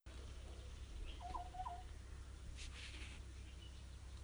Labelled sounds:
Tropical Boubou (Laniarius major)
- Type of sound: call
- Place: Ngorongoro crater rim, Arusha Region, Tanzania
- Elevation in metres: 2300
- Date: 2017-11-21 7:06